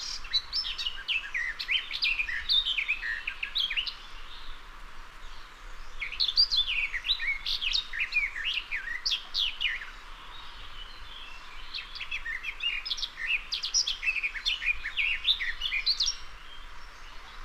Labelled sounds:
Garden Warbler (Sylvia borin)
- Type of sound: song